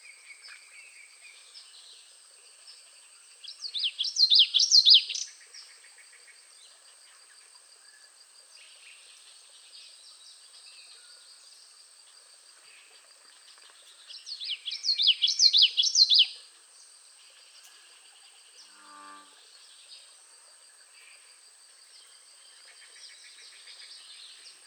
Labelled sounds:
Common Yellowthroat (Geothlypis trichas)
- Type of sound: song